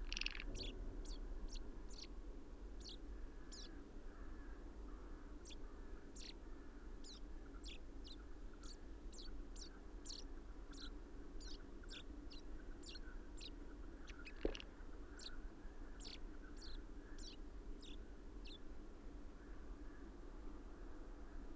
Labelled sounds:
Common Chaffinch (Fringilla coelebs)